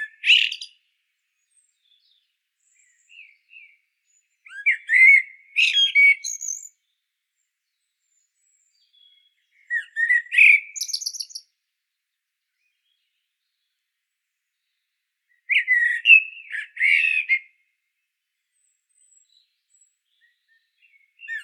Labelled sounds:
Common Blackbird (Turdus merula)
- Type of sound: song